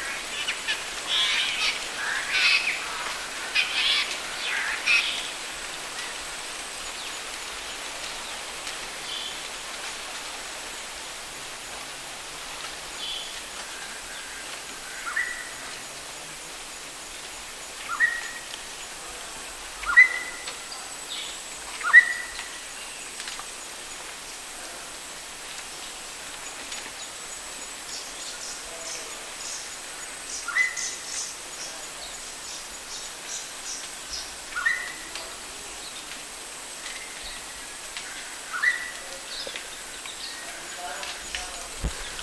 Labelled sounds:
Grey Friarbird (Philemon kisserensis)